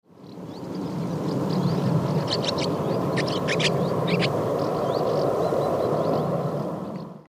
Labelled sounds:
Barn Swallow (Hirundo rustica)
- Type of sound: subsong
- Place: Viernheimer Heide, Germany
- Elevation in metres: 98
- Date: 2010-08-13 17:40